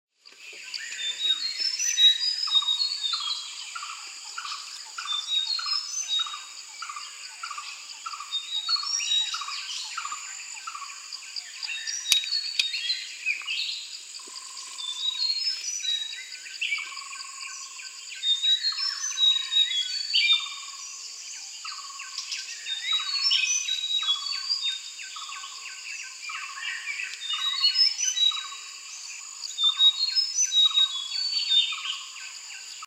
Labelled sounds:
Pale-chinned Blue Flycatcher (Cyornis poliogenys)